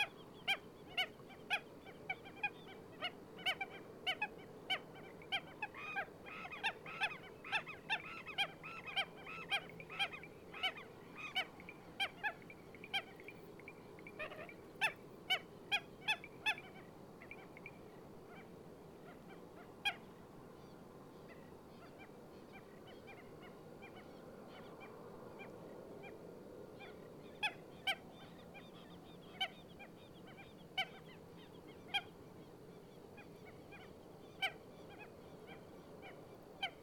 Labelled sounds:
White-backed Stilt (Himantopus melanurus)